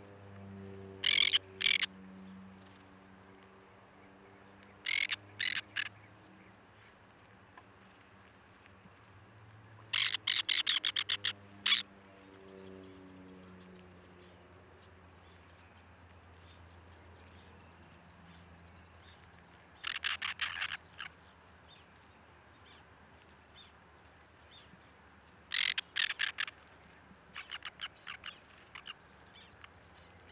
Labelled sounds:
Black Tern (Chlidonias niger)
- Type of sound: call